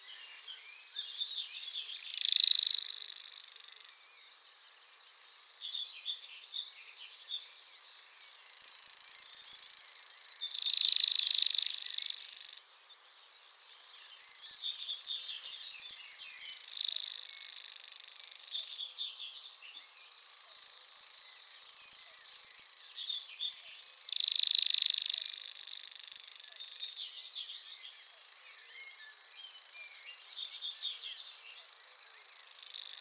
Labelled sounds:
Common Grasshopper Warbler (Locustella naevia)
- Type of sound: duet song, female song, song
- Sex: female, male
- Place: Saint-Nom-la-Bretèche, Yvelines, Île-de-France, France
- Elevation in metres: 120
- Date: 2020-05-10 06:30